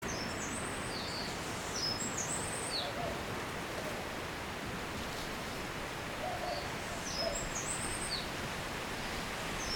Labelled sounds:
Bananaquit (Coereba flaveola)
- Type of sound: song
- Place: Puerto Plata, Dominican Republic
- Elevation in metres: 60
- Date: 2015-01-23 18:00